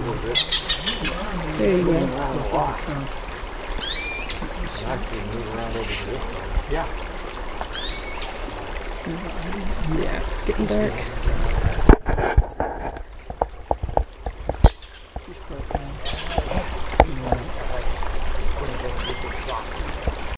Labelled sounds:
Eared Quetzal (Euptilotis neoxenus)